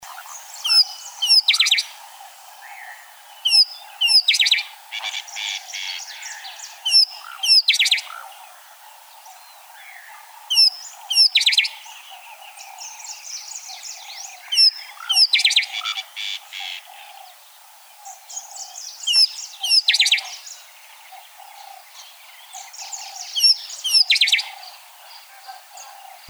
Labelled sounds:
Rattling Cisticola (Cisticola chiniana)
- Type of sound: song
- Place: Serengeti National Park (Seronera), Mara, Tanzania
- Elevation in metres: 1550
- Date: 2011-11-18 06:35